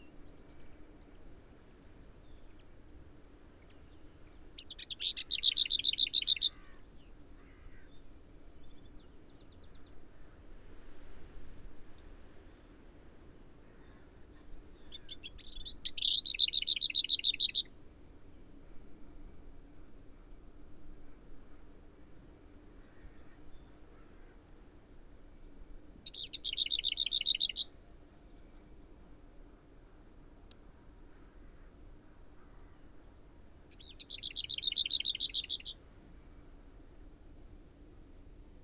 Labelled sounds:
Lesser Whitethroat (Curruca curruca)